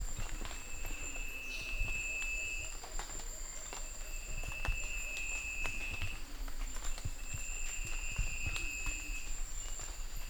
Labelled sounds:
Black-chinned Monarch (Symposiachrus boanensis)
- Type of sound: call
- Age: adult
- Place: Huamual Belakang, Kabupaten Seram Bagian Barat, Maluku, Indonesia
- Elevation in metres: 150
- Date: 2020-11-14 16:30
- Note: 2 bird seen on the deep valley, approximate distance 15 meter